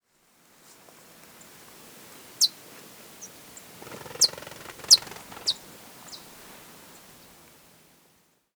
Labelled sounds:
Golden-crowned Sparrow (Zonotrichia atricapilla)
- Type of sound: call
- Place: Eveline State Recreation Site (near Fritz Creek), Kenai Peninsula Borough, Alaska, United States
- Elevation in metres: 480
- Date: 2023-07-30 06:00